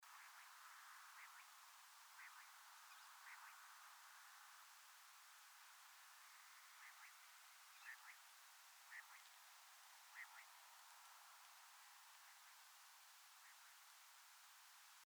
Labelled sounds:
Common Quail (Coturnix coturnix)
- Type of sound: call, flight call, migration, night, nocturnal, trekroep
- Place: Mookerhei, Mook en Middelaar, Limburg, Netherlands
- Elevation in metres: 40
- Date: 2019-07-06 02:38